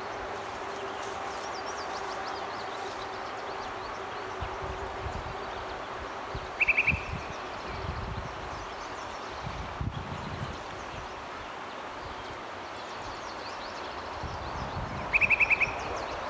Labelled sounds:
Yellow-breasted Chat (Icteria virens)
- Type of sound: song